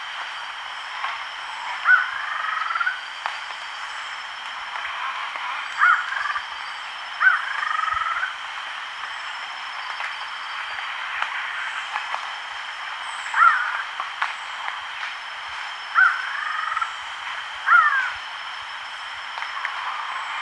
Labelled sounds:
Black-crowned Antshrike (Thamnophilus atrinucha)